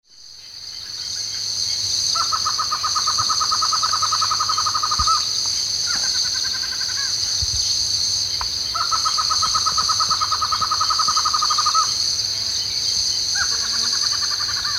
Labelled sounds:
Collared Antshrike (Thamnophilus bernardi)
- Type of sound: duet
- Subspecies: bernardi
- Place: El Oro: Puerto Pitahaya, Ecuador
- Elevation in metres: 0
- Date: 2002-08-02 07:08